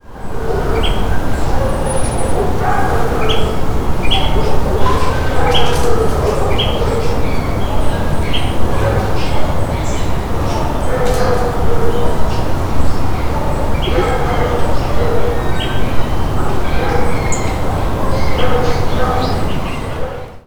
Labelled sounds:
Grey Silky-flycatcher (Ptiliogonys cinereus)
- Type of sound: dawn song, song
- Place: Santuario Bosque de Niebla, Mexico
- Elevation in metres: 1400
- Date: 2016-04-19 07:00